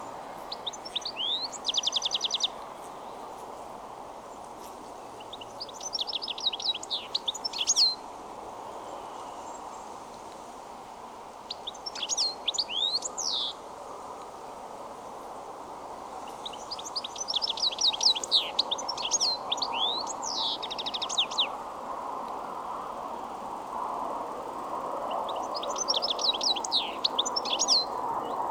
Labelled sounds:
European Goldfinch (Carduelis carduelis)
- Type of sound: song
- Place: Ekmans, Umeå, Västerbottens län, Sweden
- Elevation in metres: 10
- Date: 2018-07-01 11:00